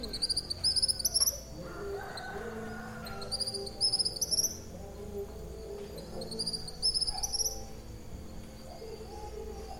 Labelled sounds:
Tropical Kingbird (Tyrannus melancholicus)
- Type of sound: dawn song
- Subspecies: melancholicus
- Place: Pousada Novo Airão, Amazonas, Brazil
- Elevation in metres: 50
- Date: 2017-09-10 05:20